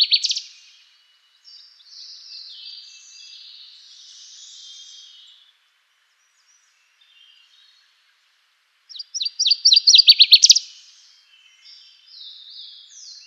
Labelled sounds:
Northern Waterthrush (Parkesia noveboracensis)
- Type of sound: song